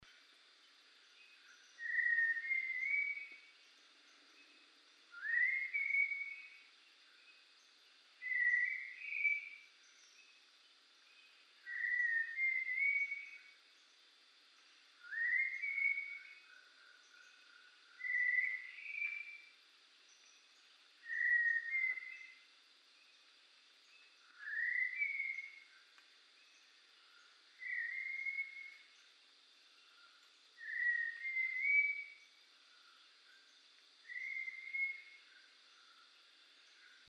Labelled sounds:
White-chested Alethe (Chamaetylas fuelleborni)
- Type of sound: song
- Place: Amani Mountain Reserve, Tanga, Tanzania
- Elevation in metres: 1600
- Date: 2011-11-04 17:47
- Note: Bird unseen. Habitat: primary highland forest